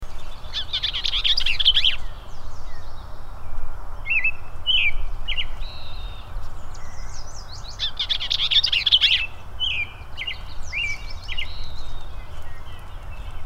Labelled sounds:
Bell's Vireo (Vireo bellii)
- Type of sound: song
- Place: Tamarack Ranch SWA, W Sector Rd, Logan County, Colorado, United States
- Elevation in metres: 1100
- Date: 2016-06-01 10:07